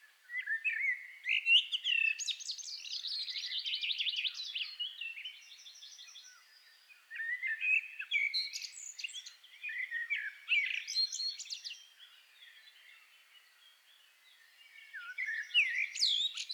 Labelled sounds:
Common Blackbird (Turdus merula)
- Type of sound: song